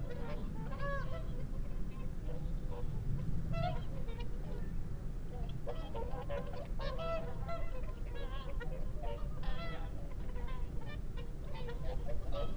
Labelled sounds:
Whooper Swan (Cygnus cygnus)